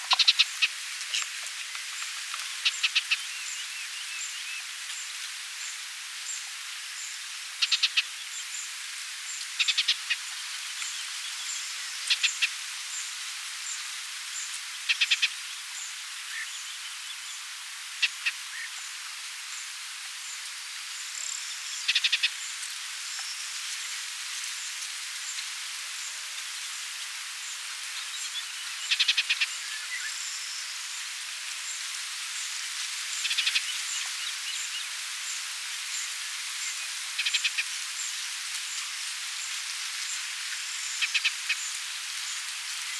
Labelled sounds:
Woodchat Shrike (Lanius senator)
- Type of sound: alarm call
- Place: Montaud, Hérault, Occitanie, France
- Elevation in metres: 120
- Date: 2017-05-27 19:00